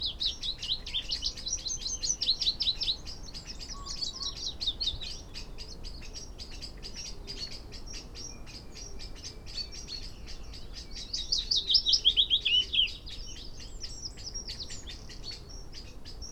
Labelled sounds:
Willow Warbler (Phylloscopus trochilus)
- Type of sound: song
- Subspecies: trochilus
- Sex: male
- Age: adult
- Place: Ryedale District, (near West Lutton), North Yorkshire, England, United Kingdom
- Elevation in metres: 100
- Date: 2022-04-16 06:30
- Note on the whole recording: Willow warbler song ... xlr SASS in crook of tree to ZoomH5 ... background noise ... unattended extended time edited recording